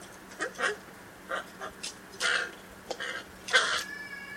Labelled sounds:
Hooded Crow (Corvus cornix)
- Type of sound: subsong
- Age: juvenile
- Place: Berlin-Kreuzberg, Germany
- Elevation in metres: 40
- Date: 2022-08-11 08:38
- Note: Foraging juvenile Hooded crow (Corvus cornix) grunts. Urban enviroment with maple, poplar, basswood and plane trees, and also some bushes and lawns. Feeding place covered with gravel. 22°C, light wind e, clear sky. WS853. Gain: 16 dB; NR: -9 dB; LPF: No; HPF: No. Bird ID verified by automatic wildlife camera